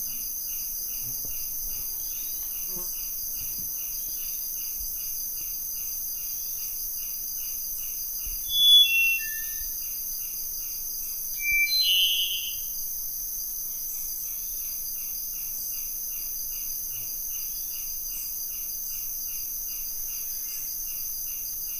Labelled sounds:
Varied Solitaire (Myadestes coloratus)
- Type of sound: song